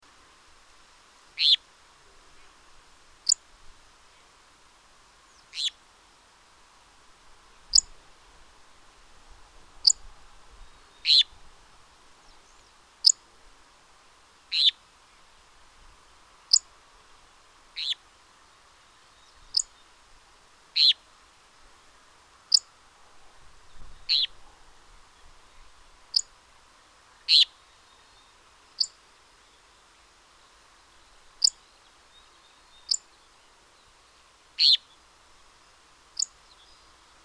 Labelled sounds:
Corn Bunting (Emberiza calandra)
- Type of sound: call
- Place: Sielce, Poland
- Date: 2012-05-29 12:20